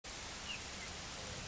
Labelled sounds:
Eurasian Bullfinch (Pyrrhula pyrrhula)
- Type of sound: call
- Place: cortijo los quejigares, sierra de las nieves, málaga, andalucía, Spain
- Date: 2015-12-26